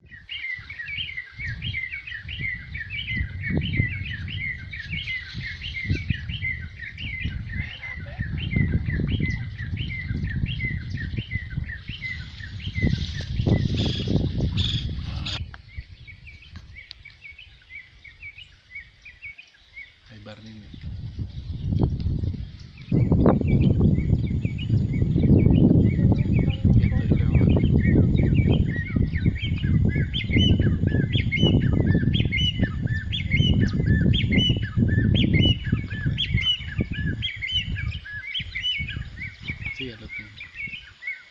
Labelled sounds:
Yellow-tailed Oriole (Icterus mesomelas)
- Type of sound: song
- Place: Refugio de Vida Silvestre Los Guatuzos, Nicaragua
- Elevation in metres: 12
- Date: 2017-03-09 16:00